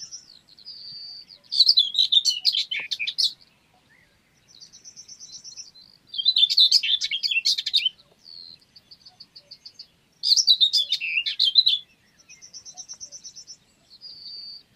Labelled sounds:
Common Whitethroat (Curruca communis)
- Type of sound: song